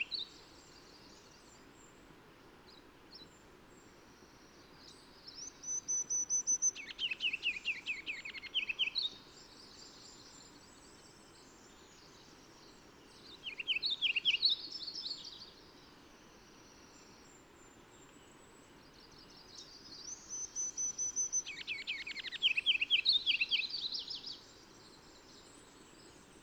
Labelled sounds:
Ruby-crowned Kinglet (Corthylio calendula)
- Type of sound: song